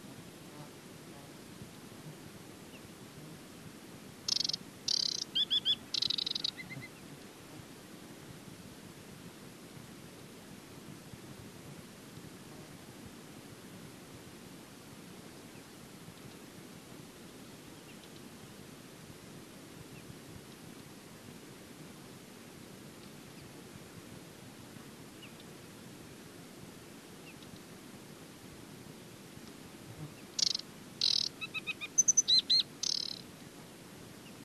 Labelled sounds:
Aquatic Warbler (Acrocephalus paludicola)
- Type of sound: song